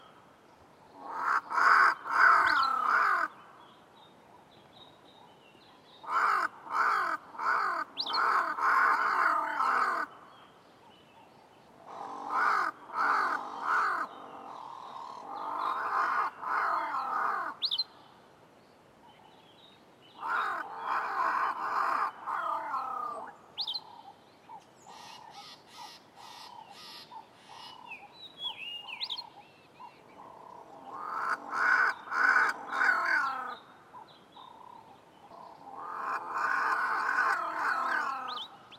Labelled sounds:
Cape Crow (Corvus capensis)
- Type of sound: call
- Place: Grahamstown, Western District, Eastern Cape, South Africa
- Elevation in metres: 440
- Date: 2019-04-28 08:30
- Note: A pair of Cape Crows were calling from a phone pole in the early morning in autumn